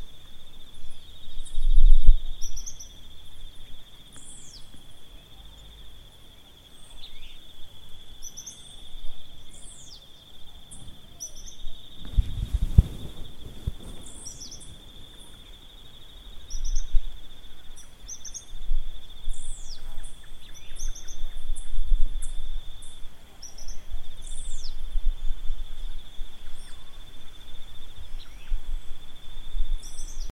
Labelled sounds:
Blue-black Grassquit (Volatinia jacarina)
- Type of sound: song